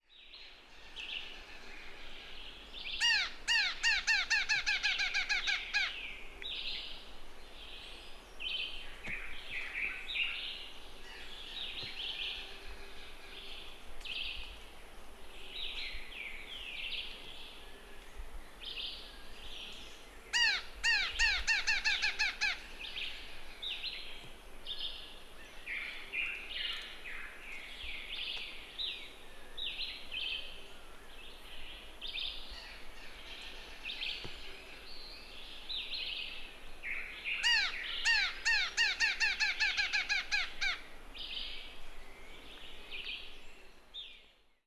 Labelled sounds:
Grey-hooded Flycatcher (Mionectes rufiventris)
- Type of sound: song
- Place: Parque Natural Augusto Rushi, São José dos Campos, SP, Brazil
- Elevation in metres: 750
- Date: 2020-09-08 10:30